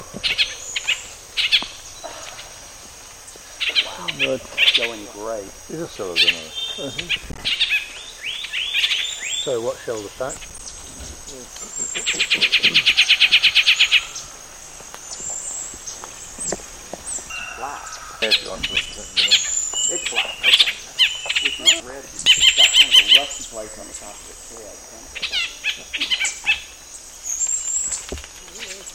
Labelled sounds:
White-rumped Triller (Lalage leucopygialis)
- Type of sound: call
- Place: Tapakolintang, Sulawesi (near Kotamobagu/Dumoge Bone), Indonesia
- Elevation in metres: 600
- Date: 2015-09-23 08:30